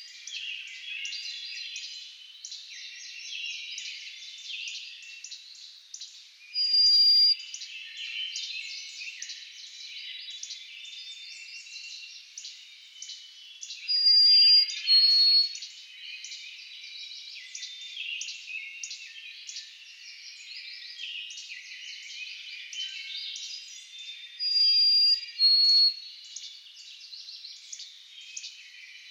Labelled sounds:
White-throated Sparrow (Zonotrichia albicollis)